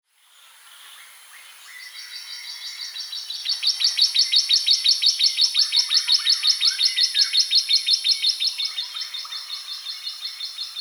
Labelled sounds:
Black-faced Prinia (Prinia melanops)
- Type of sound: call
- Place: Ruhija, Bwindi Impenetrable Forest, Kisoro, Western Region, Uganda
- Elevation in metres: 2400
- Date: 2015-02-26 08:45